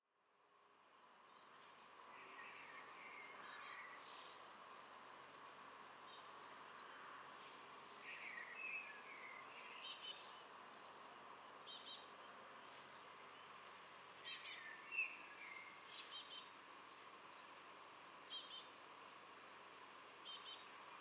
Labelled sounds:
Eurasian Blue Tit (Cyanistes caeruleus)
- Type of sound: call, song
- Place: Bodegraven, Bodegraven-Reeuwijk, Zuid-Holland, Netherlands
- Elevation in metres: 0
- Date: 2022-04-16 7:52